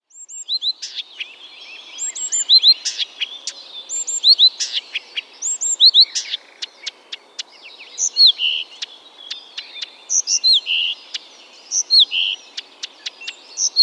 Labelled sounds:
Blyth's Reed Warbler (Acrocephalus dumetorum)
- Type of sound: song
- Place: Ängesböleberget, Sipoonkorpi, Sipoo, Uusimaa, Finland
- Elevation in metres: 30
- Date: 2020-06-08 07:00
- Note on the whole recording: Beautiful singing in Sipoonkorpi national park